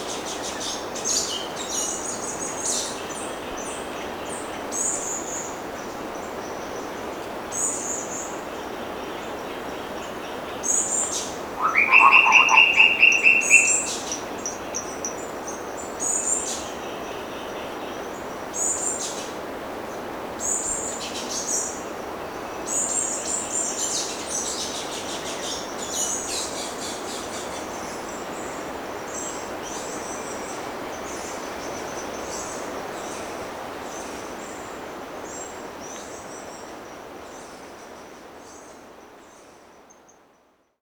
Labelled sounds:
Ochre-breasted Tanager (Chlorothraupis stolzmanni)